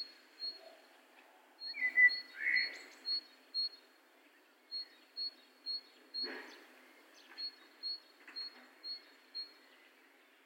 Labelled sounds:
Common Blackbird (Turdus merula)
- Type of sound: song